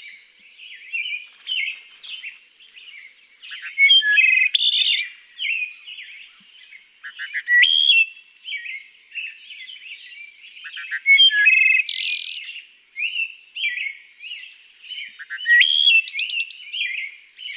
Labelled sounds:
Wood Thrush (Hylocichla mustelina)
- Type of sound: dawn song